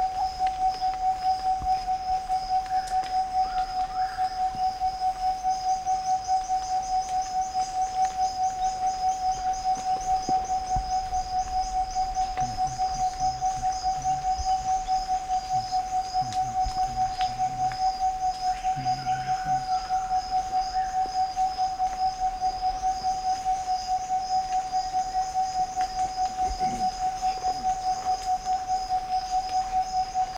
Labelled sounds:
Piping Bellbird (Ornorectes cristatus)
- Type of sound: song